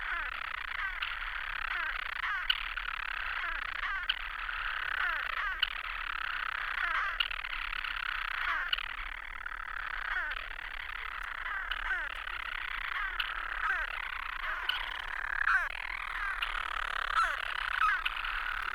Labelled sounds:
European Storm Petrel (Hydrobates pelagicus)
- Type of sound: song